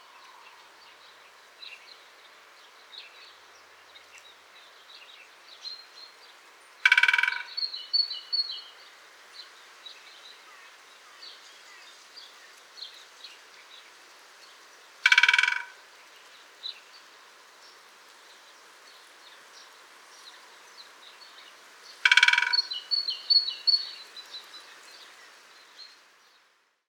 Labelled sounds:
Great Spotted Woodpecker (Dendrocopos major)
- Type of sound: drumming